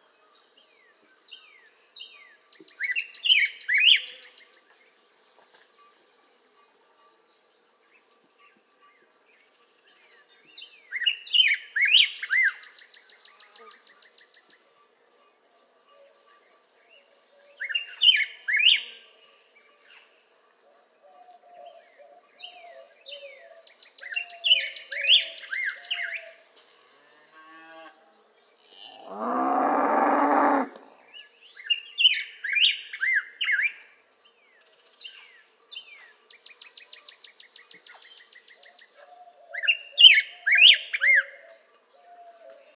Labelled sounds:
Yellow Grosbeak (Pheucticus chrysopeplus)